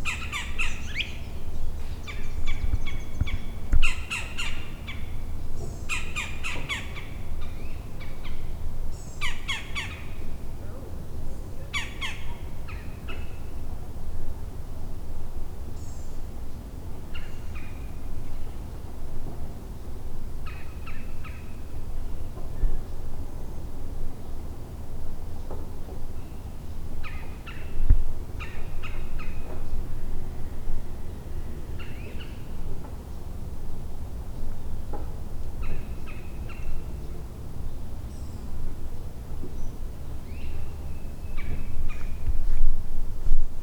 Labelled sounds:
Red-bellied Woodpecker (Melanerpes carolinus)